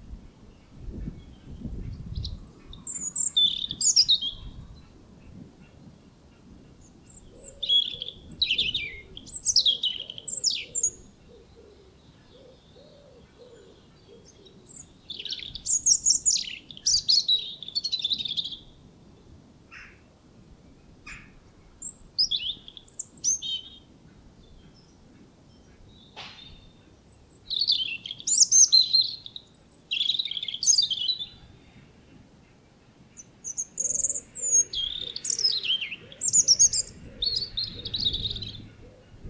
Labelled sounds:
European Robin (Erithacus rubecula)
- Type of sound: song